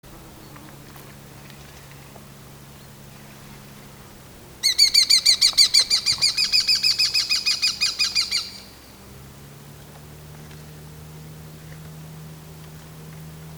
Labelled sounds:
Red-footed Falcon (Falco vespertinus)
- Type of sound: alarm call
- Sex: female
- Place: Yurinskiy Rayon, Mari El Republic, Russian Federation
- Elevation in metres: 70
- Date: 2019-08-21 09:30